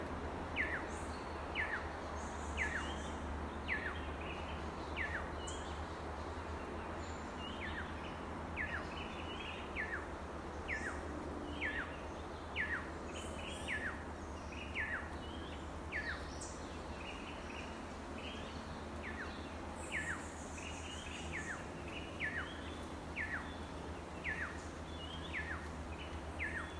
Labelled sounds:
Rosy Thrush-tanager (Rhodinocichla rosea)
- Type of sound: call
- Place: Ancón (near Panama City), Panamá, Panamá, Panama
- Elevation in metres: 80
- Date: 2021-04-13 08:30